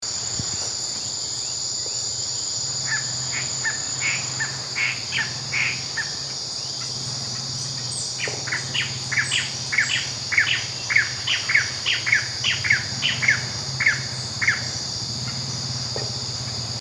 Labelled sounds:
Grey Antbird (Cercomacra cinerascens)
- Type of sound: song
- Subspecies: immaculata
- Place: Saül, French Guiana
- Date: 2010-01-27 9:00